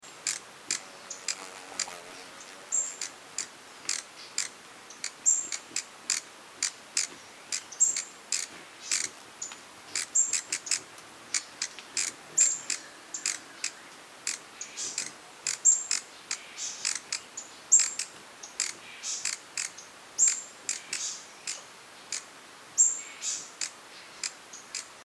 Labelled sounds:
Amazilia Hummingbird (Amazilis amazilia)
- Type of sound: call
- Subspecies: dumerilii
- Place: Jorupe NR, Loja, Ecuador
- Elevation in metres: 650
- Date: 2018-03-26